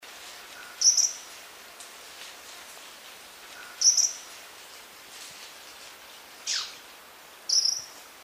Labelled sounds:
Tropical Kingbird (Tyrannus melancholicus)
- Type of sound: call
- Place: Reserva Ecológica de Guapiaçu, RJ, Brazil
- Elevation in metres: 50
- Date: 2009-07-10 09:15